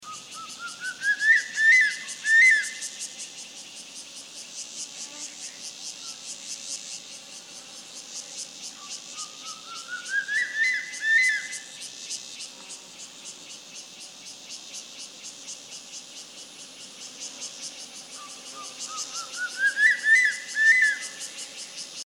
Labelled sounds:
Crested Serpent Eagle (Spilornis cheela)
- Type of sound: call
- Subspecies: hoya
- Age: adult
- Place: Neihu District, Taipei City, Taiwan
- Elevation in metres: 360
- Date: 2011-09-06 10:30
- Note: Calling while perching on a tree